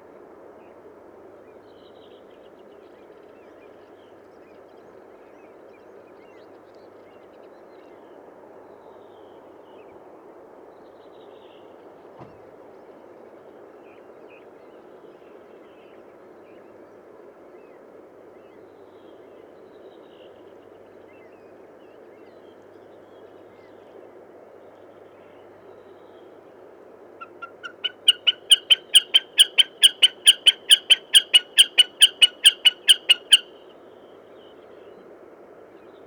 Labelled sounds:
Common Snipe (Gallinago gallinago)